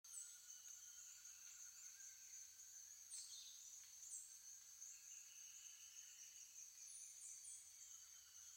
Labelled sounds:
Blue Dacnis (Dacnis cayana)
- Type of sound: call
- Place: Finca Malambo, Panama
- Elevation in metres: 130
- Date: 2021-04-07 11:00